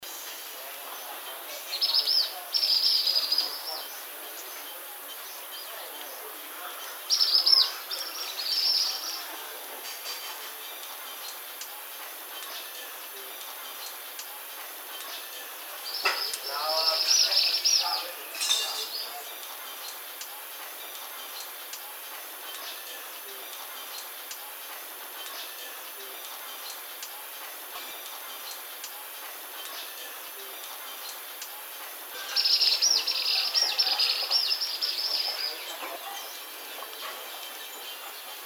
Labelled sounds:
Asian Palm Swift (Cypsiurus balasiensis)
- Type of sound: flight call
- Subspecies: infumatus
- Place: Ban Namsanam, Bolikhamsai, Laos
- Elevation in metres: 170
- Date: 2013-02-26 13:25
- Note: Birds calling at a nesting colony in a small village (in palms)